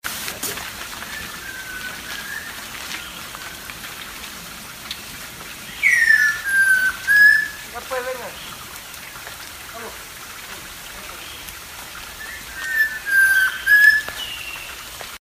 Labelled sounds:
Chestnut-crowned Antpitta (Grallaria ruficapilla)
- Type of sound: song
- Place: Reserva Rio Blanco, Aguas de Manizales, Manizales, Colombia
- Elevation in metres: 2600
- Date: 2016-10-25 07:30
- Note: One bird singing at a distance at the beginning of the recording then another birds begins singing very close by, likely 15-20ft, within dense forest understory. Playback was not used but the guide did mimic the song by whistling. Birds were not seen actually singing but were seen a minute later when the group moved to the feeding/viewing area. A bit of human voices at the end of the recording. Amplified and high pass filter with Audacity